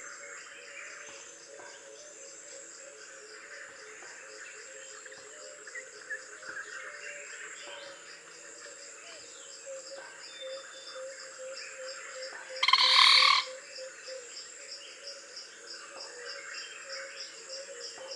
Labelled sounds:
Rufous-sided Broadbill (Smithornis rufolateralis)
- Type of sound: song